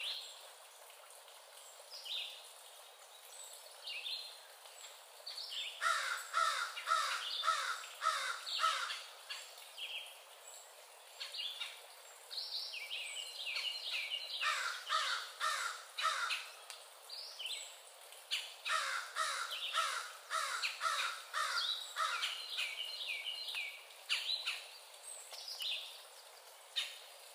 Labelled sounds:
American Crow (Corvus brachyrhynchos)
- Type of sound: call
- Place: Dover, Kent County, Delaware, United States
- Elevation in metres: 10
- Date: 2016-05-12 08:00